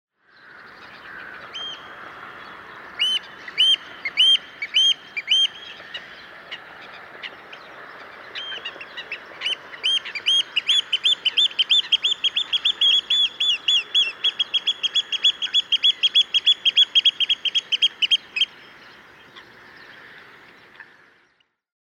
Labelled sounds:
Eurasian Oystercatcher (Haematopus ostralegus)
- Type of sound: call
- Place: Mechelen, Antwerpen, Vlaanderen, Belgium
- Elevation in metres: 0
- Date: 2020-05-09 07:00